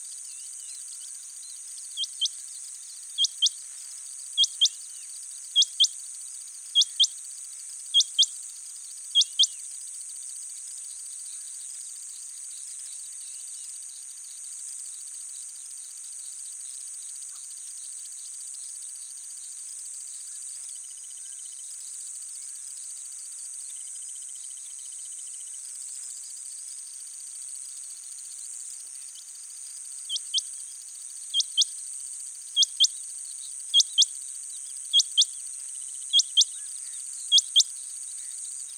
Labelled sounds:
Rain Quail (Coturnix coromandelica)
- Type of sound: call
- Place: Divar Island, North Goa, Goa, India
- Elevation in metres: 0
- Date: 2016-09-09 07:00